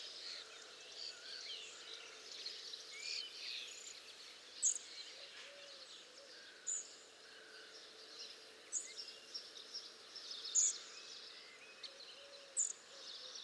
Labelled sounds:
Mediterranean Flycatcher (Muscicapa tyrrhenica)
- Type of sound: call